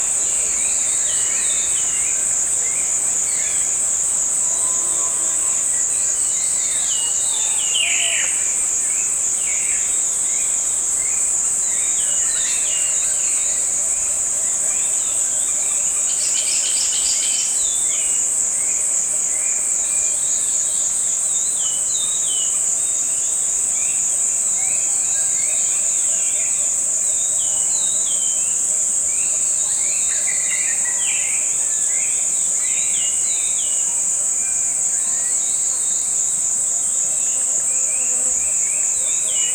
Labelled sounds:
Elegant Tit (Pardaliparus elegans)
- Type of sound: song
- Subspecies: visayanus
- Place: Tabunan, Cebu, Philippines
- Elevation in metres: 500
- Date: 2014-03-20 08:00